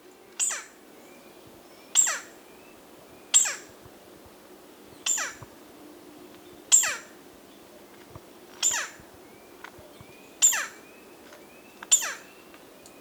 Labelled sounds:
Robust Woodpecker (Campephilus robustus)
- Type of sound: call
- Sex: male
- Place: Joinville, Santa Catarina, Brazil
- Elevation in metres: 20
- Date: 2017-10-25 09:59